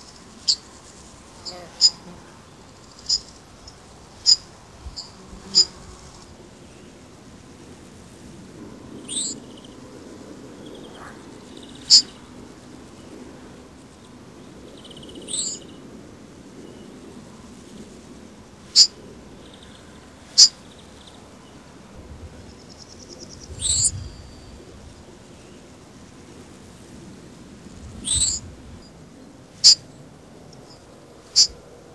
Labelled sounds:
Yellowhammer (Emberiza citrinella)
- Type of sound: call